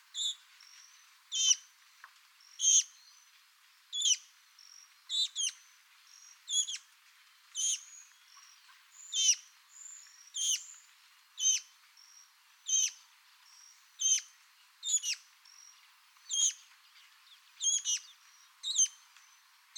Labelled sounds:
Black-cowled Oriole (Icterus prosthemelas)
- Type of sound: begging call
- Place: Benito Juárez, Quintana Roo, Mexico
- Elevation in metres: 20
- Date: 2016-08-15 07:30